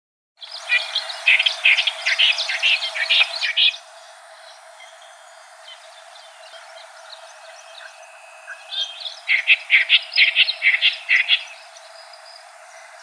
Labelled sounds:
Clamorous Reed Warbler (Acrocephalus stentoreus)
- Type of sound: call, song
- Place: Divar island(Divadi), North Goa, Goa, India
- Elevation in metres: 0
- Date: 2014-07-13 10:30